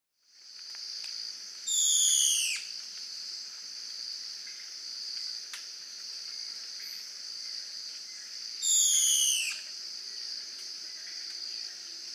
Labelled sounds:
Black-spotted Bare-eye (Phlegopsis nigromaculata)
- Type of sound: call, song
- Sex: male
- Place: Rio Branco, Acre, Brazil
- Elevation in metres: 200
- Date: 2013-07-14 11:00